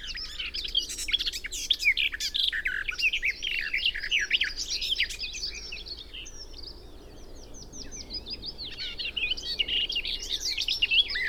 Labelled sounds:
Garden Warbler (Sylvia borin)
- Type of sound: song